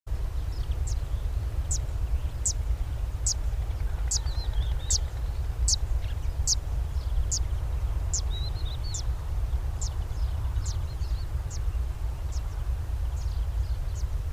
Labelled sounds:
Zitting Cisticola (Cisticola juncidis)
- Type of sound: song
- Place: sidi moussa-oualidia, el jadida, marruecos, Morocco
- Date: 2017-06-19